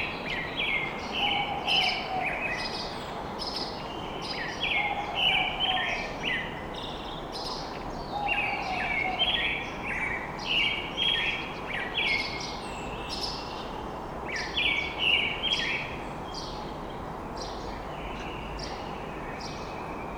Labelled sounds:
Pale Thrush (Turdus pallidus)